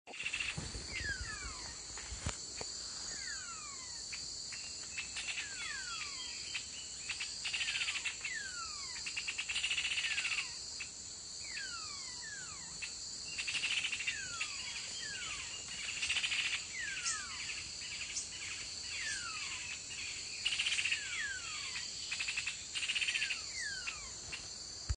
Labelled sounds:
Fasciated Antshrike (Cymbilaimus lineatus)
- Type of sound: call
- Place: Tefé, Amazonas, Brazil
- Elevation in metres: 70
- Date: 2017-09-06 08:30